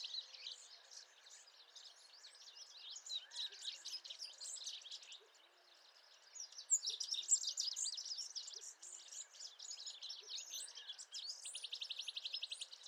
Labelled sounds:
Indigo Bunting (Passerina cyanea)
- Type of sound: song